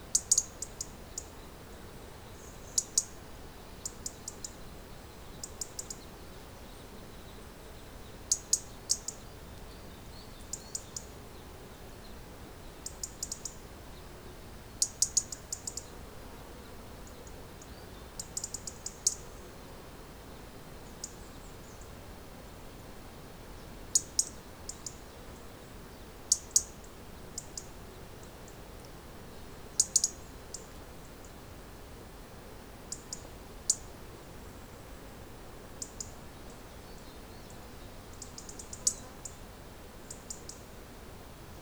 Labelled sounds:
European Robin (Erithacus rubecula)
- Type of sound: call